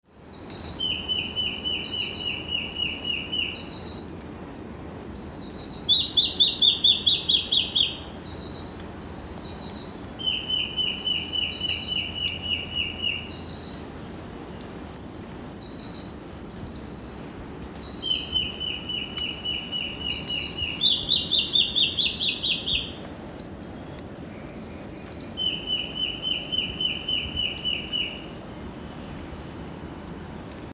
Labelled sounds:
Zeledon's Antbird (Percnostola zeledoni)
- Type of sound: duet
- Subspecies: berlepschi
- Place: Pichincha: Reserva Natural Kapari, San Miguel de los Bancos, Ecuador
- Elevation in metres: 800
- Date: 2021-03-18 07:22